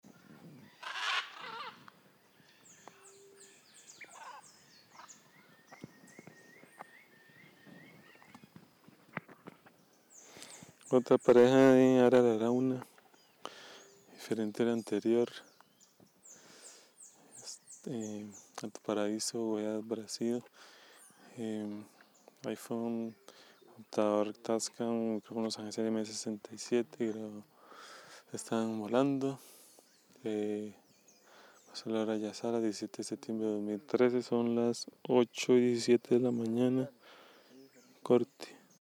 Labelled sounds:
Blue-and-yellow Macaw (Ara ararauna)
- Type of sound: flight call
- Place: Alto Paraiso, Goias, Brazil
- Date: 2013-09-17 8:17